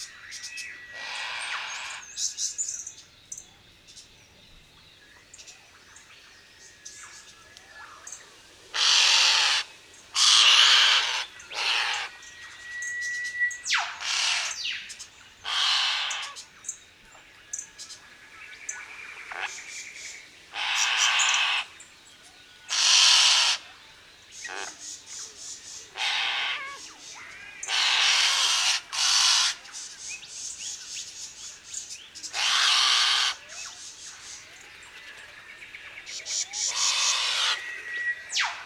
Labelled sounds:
Satin Bowerbird (Ptilonorhynchus violaceus)
- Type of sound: call